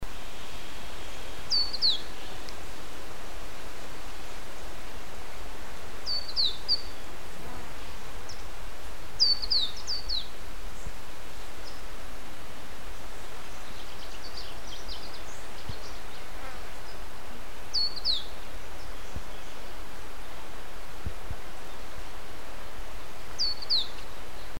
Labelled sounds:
Verdin (Auriparus flaviceps)
- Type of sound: song
- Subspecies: lamprocephalus
- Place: Rio La Purisima above San Isidro, Baja Sur, Mexico
- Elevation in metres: 100
- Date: 2007-03-16 11:30